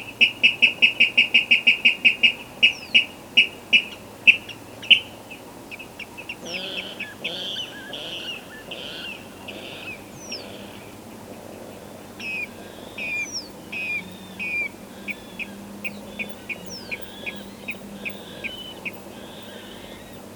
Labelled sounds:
Water Rail (Rallus aquaticus)